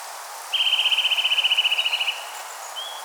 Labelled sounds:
Eurasian Nuthatch (Sitta europaea)
- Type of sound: song
- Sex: male
- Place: Geboortebos Londerzeel (near Londerzeel), Vlaams-Brabant, Vlaams Gewest, Belgium
- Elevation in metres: 10
- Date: 2023-04-02 18:00
- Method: in the hand